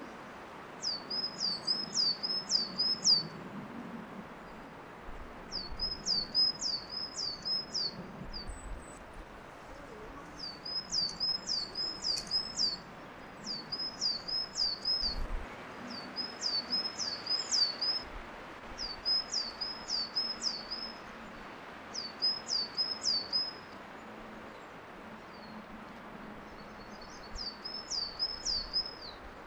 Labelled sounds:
Coal Tit (Periparus ater)
- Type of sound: song
- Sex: male
- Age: adult
- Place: Baarn, Baarn, Utrecht, Netherlands
- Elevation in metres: 20
- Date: 2023-03-30 14:50